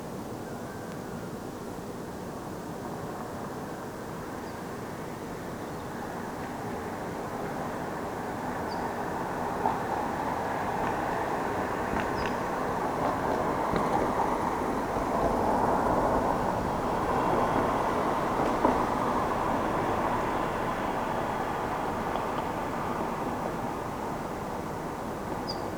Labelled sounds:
Ortolan Bunting (Emberiza hortulana)
- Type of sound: nocturnal flight call
- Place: Moeskroen, Henegouwen, Waals Gewest, Belgium
- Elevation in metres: 30
- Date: 2020-04-26 03:22
- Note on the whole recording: Possibly Tsrp call of Ortolan bunting, I need your opinion. read the Sound Approach article about Ortolan and the confusion possibility of Tree Pipit exist PS sorry for the wrong timing of the passing car